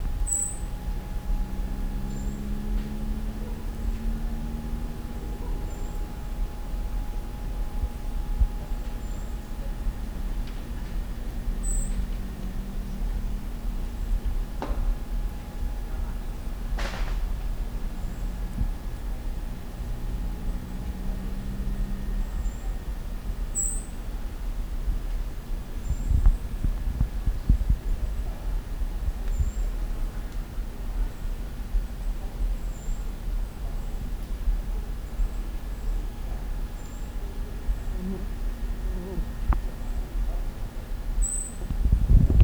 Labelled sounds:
Scaly Thrush (Zoothera dauma)
- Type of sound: begging call
- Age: juvenile
- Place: Chushan, Nantou County, Taiwan
- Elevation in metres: 2500
- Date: 2023-08-09 10:07